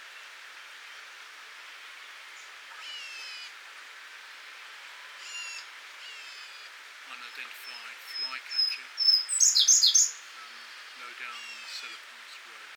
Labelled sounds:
Indian Blue Robin (Larvivora brunnea)
- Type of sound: song